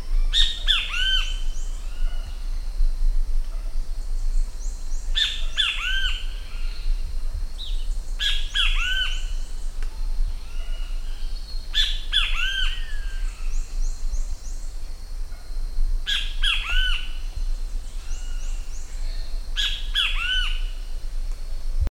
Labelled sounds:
Great Kiskadee (Pitangus sulphuratus)
- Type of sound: song